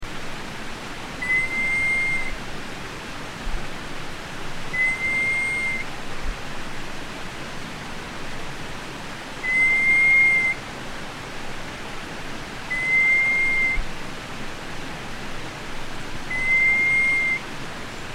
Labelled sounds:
Bicolored Antpitta (Grallaria rufocinerea)
- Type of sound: song
- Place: Santa Barbara, Sucumbios, Ecuador
- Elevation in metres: 2600
- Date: 2008-12-04 07:00